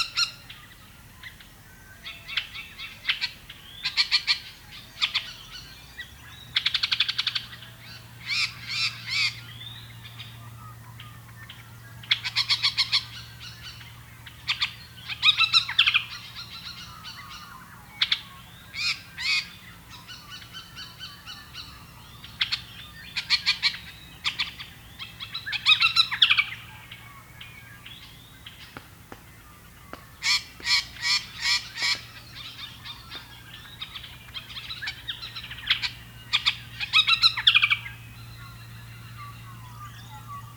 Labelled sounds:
Purple-gaped Honeyeater (Lichenostomus cratitius)